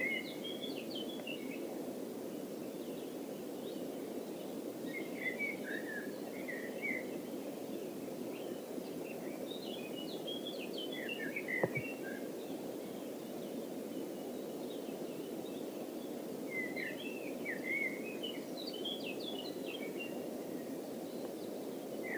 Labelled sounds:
Common Blackbird (Turdus merula)
- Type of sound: song